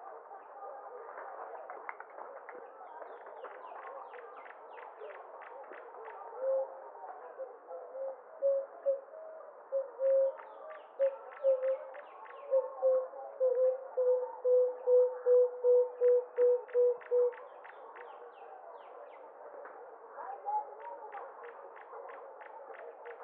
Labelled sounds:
Blue-spotted Wood Dove (Turtur afer)
- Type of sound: song